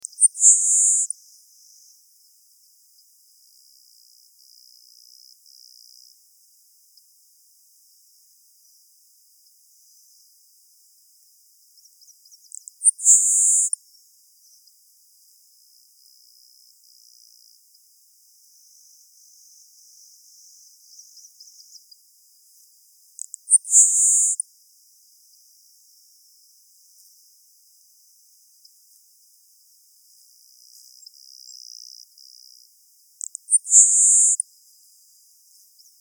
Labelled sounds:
LeConte's Sparrow (Ammospiza leconteii)
- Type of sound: song
- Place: Arrowwood NWR, Stutsman Co., North Dakota, United States
- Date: 2007-06-14 15:30